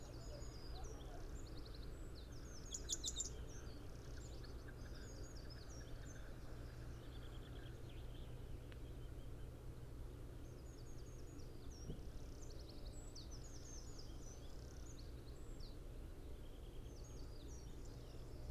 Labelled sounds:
Corn Bunting (Emberiza calandra)
- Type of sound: song
- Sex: male
- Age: adult
- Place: Ryedale District, (near West Lutton), North Yorkshire, England, United Kingdom
- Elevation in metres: 90
- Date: 2021-03-05 08:21